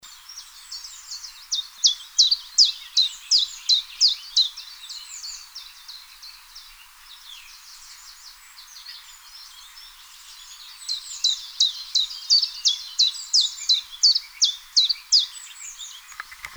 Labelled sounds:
Common Chiffchaff (Phylloscopus collybita)
- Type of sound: song
- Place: Ammersee-Ammer River mouth trails, Oberbayern, Bayern, Germany
- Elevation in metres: 550
- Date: 2018-04-10 10:30